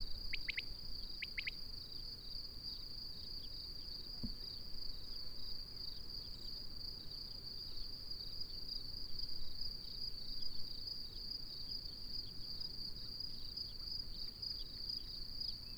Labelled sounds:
Common Quail (Coturnix coturnix)
- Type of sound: duet, song
- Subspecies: conturbans
- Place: Aeroporto do Faial, Horta, Azores, Portugal
- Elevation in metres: 40
- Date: 2022-08-09 08:04